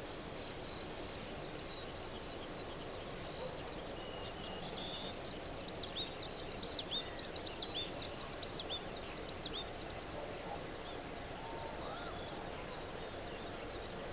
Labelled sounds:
Common Chiffchaff (Phylloscopus collybita)